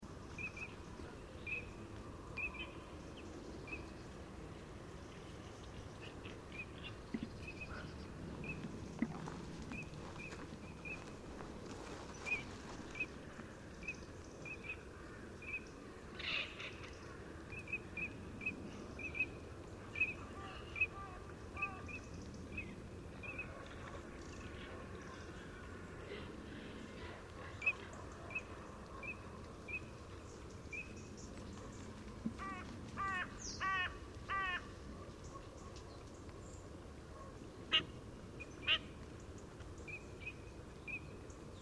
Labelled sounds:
Eurasian Teal (Anas crecca)
- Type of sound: call
- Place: Joyeux, Ain, Auvergne-Rhône-Alpes, France
- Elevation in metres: 280
- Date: 2018-12-23 10:00